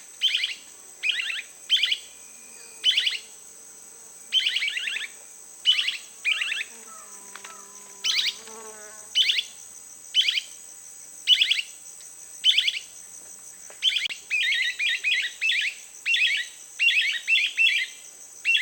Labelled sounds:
Yellow-throated Flycatcher (Conopias parvus)
- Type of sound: song